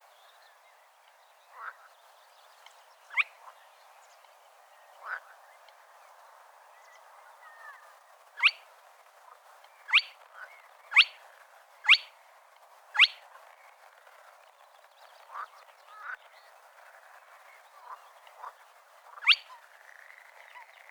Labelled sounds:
Spotted Crake (Porzana porzana)
- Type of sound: song
- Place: Nieuwkoop, Nieuwkoop, Zuid-Holland, Netherlands
- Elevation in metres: 0
- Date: 2014-05-31 20:54